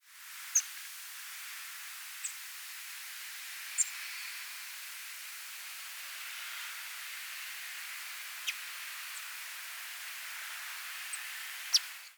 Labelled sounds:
Plumbeous Sierra Finch (Geospizopsis unicolor)
- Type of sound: call, female calls
- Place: Av. Los Condores, Farrellones, Chile
- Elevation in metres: 2600
- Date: 2019-08-25 17:30